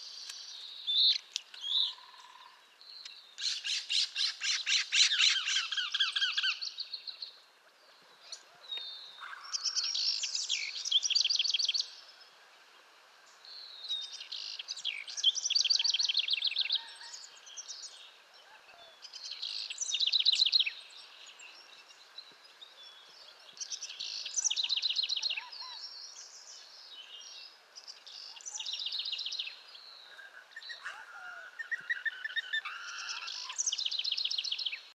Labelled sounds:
Cassin's Kingbird (Tyrannus vociferans)
- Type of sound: call